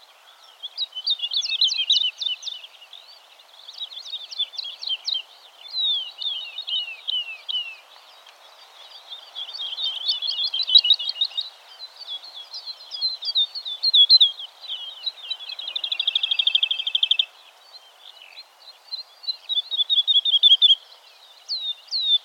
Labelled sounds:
Woodlark (Lullula arborea)
- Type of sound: song